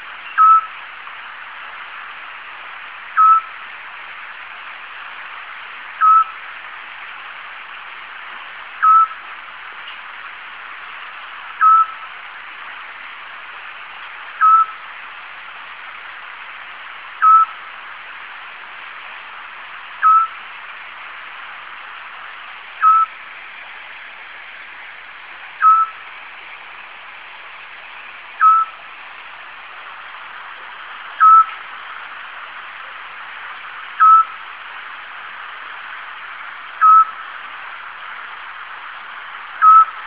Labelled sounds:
Eurasian Scops Owl (Otus scops)
- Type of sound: song